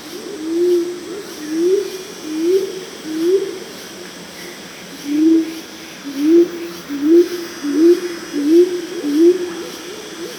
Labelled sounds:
Superb Fruit Dove (Ptilinopus superbus)
- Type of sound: song